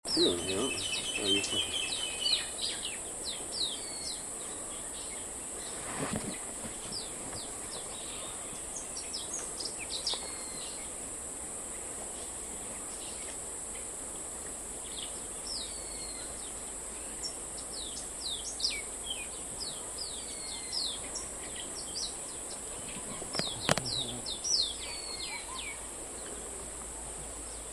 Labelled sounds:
Mayotte White-eye (Zosterops mayottensis)
- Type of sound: call
- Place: Reserve Forestiere de Songoro Mbili, Mamoudzou, Comoros
- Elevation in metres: 150
- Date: 2014-12-12 16:30